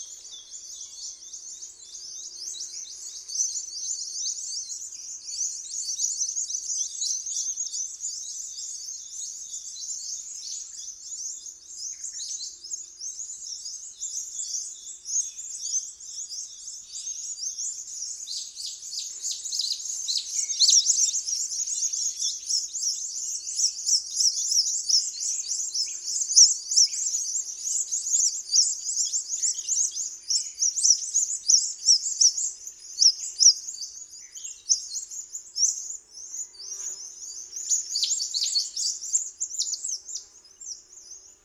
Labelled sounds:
New Holland Honeyeater (Phylidonyris novaehollandiae)
- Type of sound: call